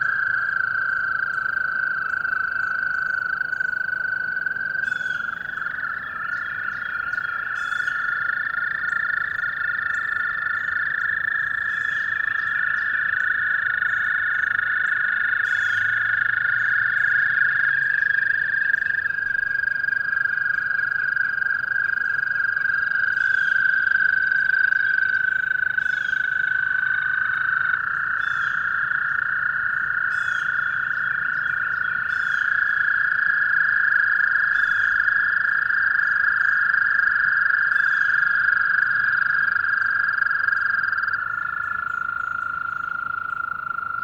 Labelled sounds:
American Toad (Anaxyrus americanus)
- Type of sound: advertisement call